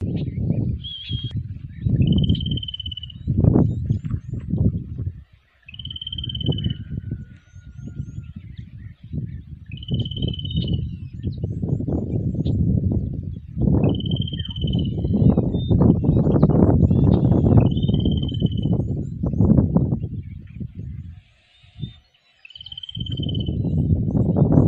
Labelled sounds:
Brubru (Nilaus afer)
- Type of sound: song
- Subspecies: massaicus
- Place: Mandegee farm, oloitoktok, Kenya
- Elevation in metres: 1500
- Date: 2020-09-25 14:24